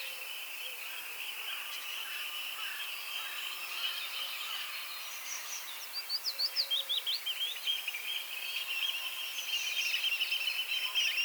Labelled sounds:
Eurasian Oystercatcher (Haematopus ostralegus)